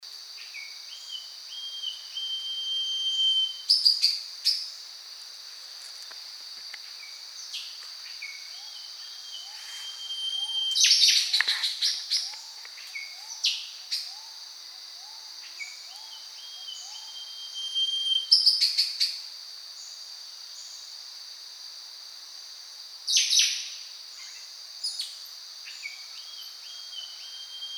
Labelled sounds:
Chestnut-backed Jewel-babbler (Ptilorrhoa castanonota)
- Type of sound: call, song
- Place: Tanah Rubu, Manokwari Regency, West Papua, Indonesia
- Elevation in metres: 1700
- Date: 2018-11-29 08:29
- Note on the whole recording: Three birds present. I think the sounds recorded here were probably made by only one of them, but a duet cannot be excluded